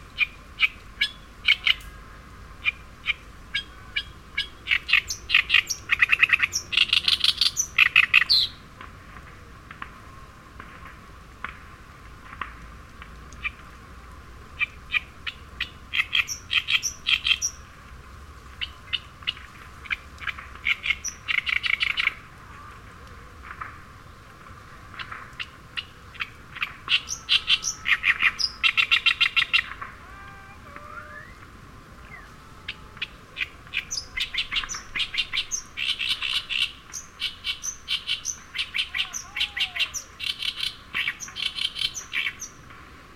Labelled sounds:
Oriental Reed Warbler (Acrocephalus orientalis)
- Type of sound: song